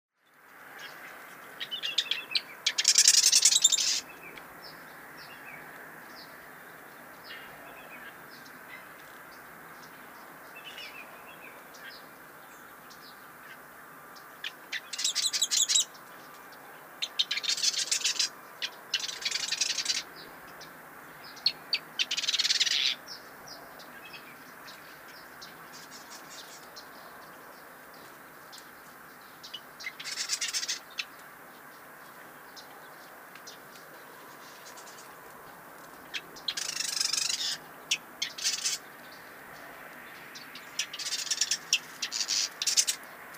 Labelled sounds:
Marsh Wren (Cistothorus palustris)
- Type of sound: song
- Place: Dairymart Ponds, San Diego County, California, United States
- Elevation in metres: 10
- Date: 2018-11-02 07:21